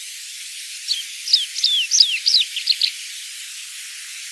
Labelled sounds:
Tree Pipit (Anthus trivialis)
- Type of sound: flight call, odd song while migrating
- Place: Grabels, Hérault, Occitanie, France
- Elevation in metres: 60
- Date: 2017-04-06 07:30
- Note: Weird call produced by a migrating bird